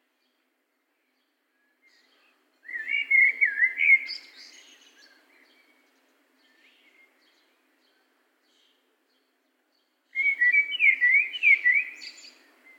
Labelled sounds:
Common Blackbird (Turdus merula)